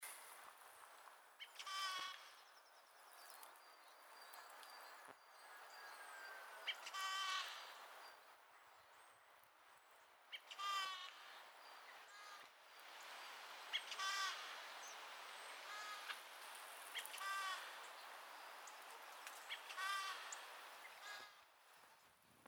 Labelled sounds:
Eurasian Jay (Garrulus glandarius)
- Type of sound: call
- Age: adult
- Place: Poznań, Poznań County, Greater Poland Voivodeship, Poland
- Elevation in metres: 80
- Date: 2022-03-26 09:00